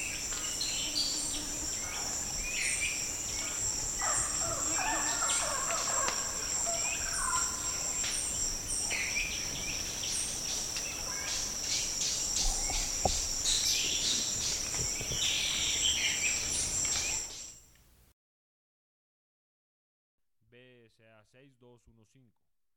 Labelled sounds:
Golden-headed Manakin (Ceratopipra erythrocephala)